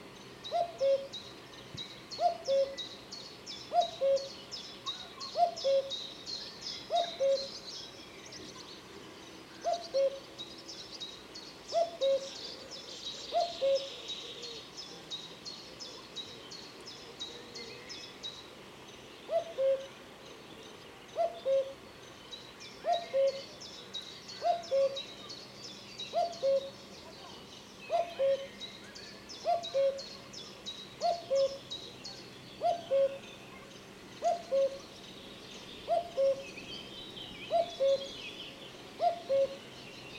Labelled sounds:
Common Cuckoo (Cuculus canorus)
- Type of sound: song
- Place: Sougéal, Ille-et-Vilaine, Bretagne, France
- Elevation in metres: 0
- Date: 2022-05-03 19:00